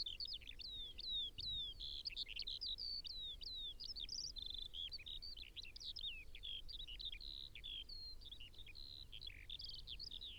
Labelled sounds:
Eurasian Skylark (Alauda arvensis)
- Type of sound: song